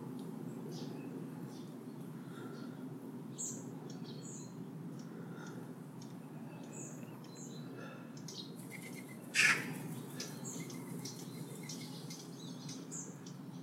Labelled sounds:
Spotted Flycatcher (Muscicapa striata)
- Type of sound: call